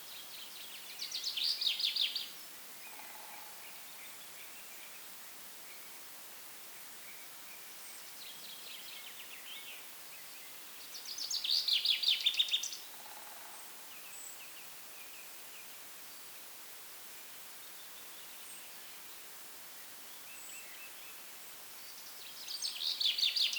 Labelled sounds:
Eurasian Treecreeper (Certhia familiaris)